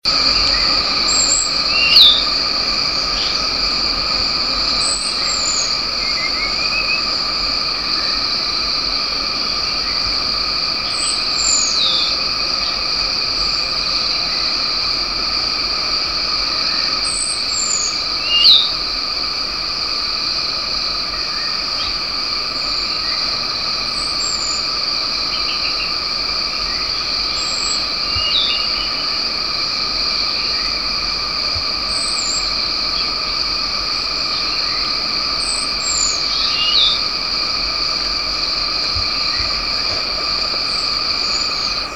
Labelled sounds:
Blue-breasted Blue Flycatcher (Cyornis herioti)
- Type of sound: song
- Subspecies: herioti
- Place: Luzon, Cagayan Province, Isabella, Sierra Madre Mts., Mt. Hamut, Philippines
- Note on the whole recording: I saw a male in response to playback of this song which is the basis for the ID. However, Des Allen told me that Ashy Thrush apprently responded to this cut or one of the other three cuts of this species that I uploaded here